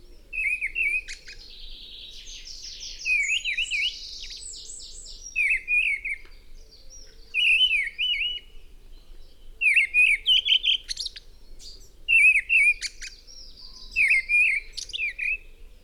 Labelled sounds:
Mistle Thrush (Turdus viscivorus)
- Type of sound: song